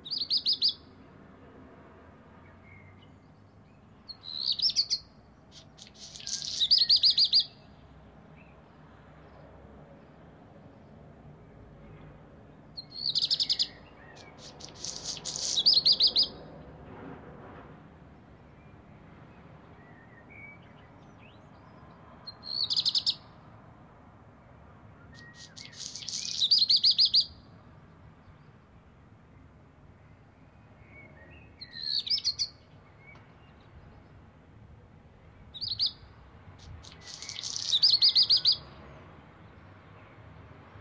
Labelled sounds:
Black Redstart (Phoenicurus ochruros)
- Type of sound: song